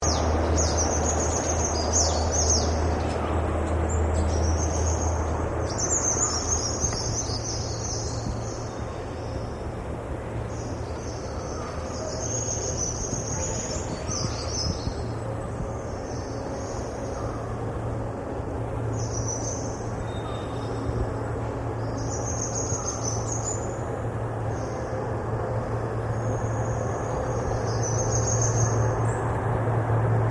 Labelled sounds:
Black Sunbird (Leptocoma aspasia)
- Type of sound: song
- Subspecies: aspacia
- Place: Amamapare, Freeport, Papua, Indonesia
- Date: 2002-04-18 08:40